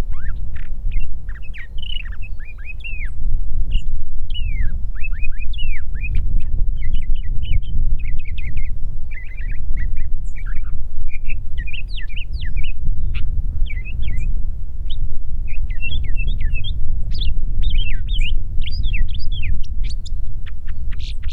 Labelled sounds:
Northern Mockingbird (Mimus polyglottos)
- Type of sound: song